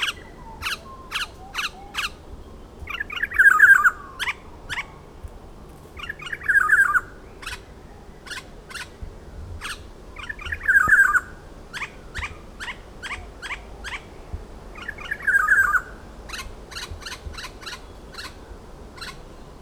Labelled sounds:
Olive-backed Oriole (Oriolus sagittatus)
- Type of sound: song